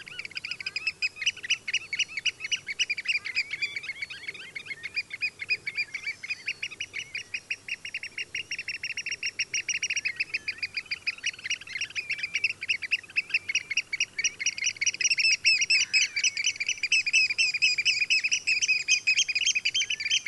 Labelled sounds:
Eurasian Oystercatcher (Haematopus ostralegus)
- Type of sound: flight call